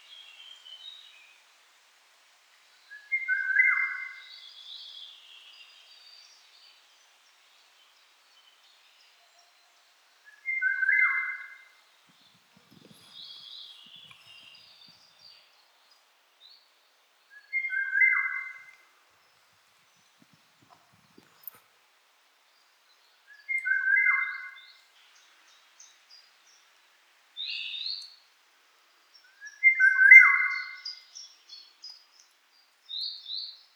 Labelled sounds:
Eurasian Golden Oriole (Oriolus oriolus)